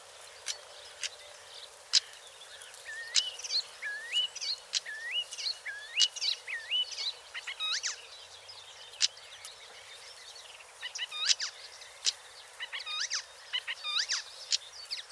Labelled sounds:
Icterine Warbler (Hippolais icterina)
- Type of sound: song